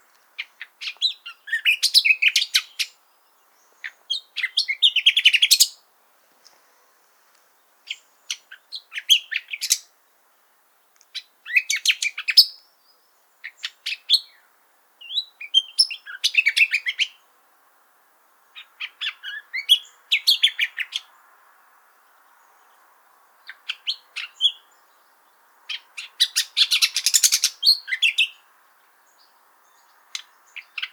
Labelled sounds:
Common Nightingale (Luscinia megarhynchos)
- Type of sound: song